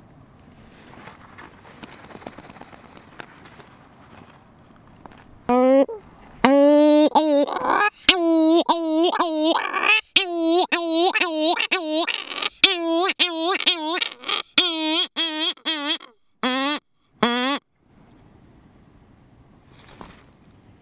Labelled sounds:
Cory's Shearwater (Calonectris borealis)
- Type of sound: song